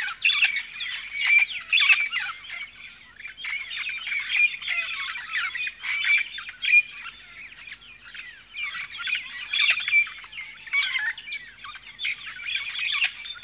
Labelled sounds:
Red-lored Amazon (Amazona autumnalis)
- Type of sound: call